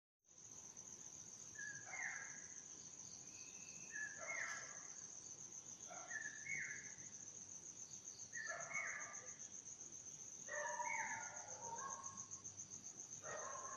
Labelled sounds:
Common Hawk-Cuckoo (Hierococcyx varius)
- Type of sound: call
- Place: North Paravur, Ernakulam, Kerala, India
- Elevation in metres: 5
- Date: 2016-06-26 04:15
- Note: Original recording, untouched. Can hear dogs barking in distance as well. The bird usually call at night but some times at day time too. Calls continuously for hours at times